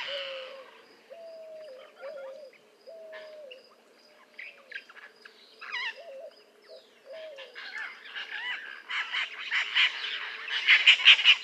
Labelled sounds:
White-fronted Amazon (Amazona albifrons)
- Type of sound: call